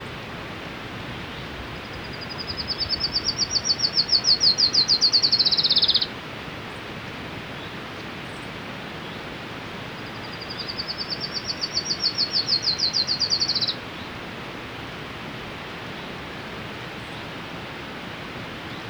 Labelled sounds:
Pale-legged Warbler (Myiothlypis signata)
- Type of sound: song
- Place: Bosques de Kiuñalla, Huanipaca, Apurimac, Peru
- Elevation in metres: 2900
- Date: 2022-03-05 15:30
- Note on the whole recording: En un borde de camino flanqueado de bambu chusquea y adyacente a una caída de agua